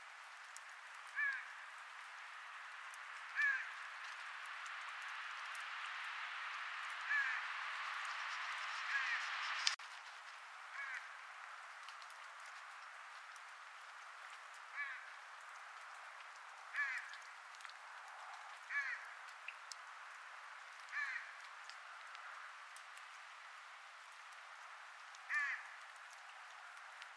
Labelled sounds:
American Crow (Corvus brachyrhynchos)
- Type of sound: begging call
- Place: Fort Collins, Larimer County, Colorado, United States
- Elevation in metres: 1600
- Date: 2016-04-30 18:30
- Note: Habitat is moderate-density residential neighborhood of Fort Collins with scattered trees, including tall conifers and cottonwoods. Recording edited for clarity. I believe this call was coming from an adult near a nest site